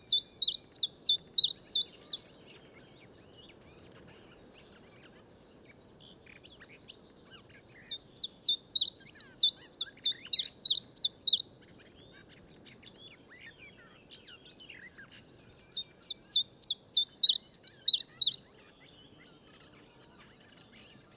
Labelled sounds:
Common Chiffchaff (Phylloscopus collybita)
- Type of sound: song